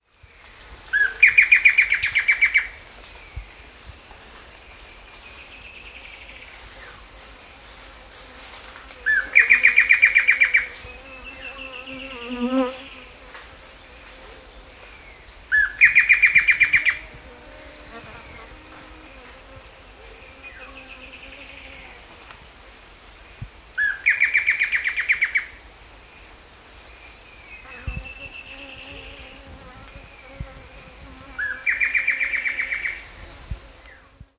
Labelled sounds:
Blackish Antbird (Cercomacroides nigrescens)
- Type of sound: song
- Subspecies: approximans
- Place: Cristalino Jungle Lodge, MT, Brazil
- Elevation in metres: 260
- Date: 2012-03-20 10:00